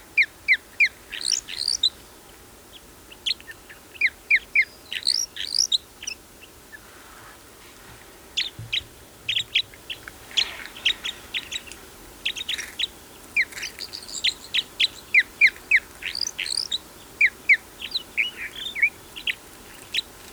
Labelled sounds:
Red Crossbill (Loxia curvirostra)